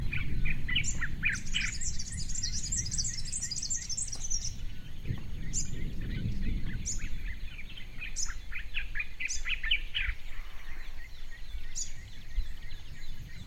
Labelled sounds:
Regal Sunbird (Cinnyris regius)
- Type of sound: call, song
- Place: Kahuzi-Biega National Park, Mount Bugulumiza, Congo (Democratic Republic)
- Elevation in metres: 2400
- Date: 2012-04-19
- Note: Natural vocalization. Yellow-whiskered Greenbul is also prominant inthe recording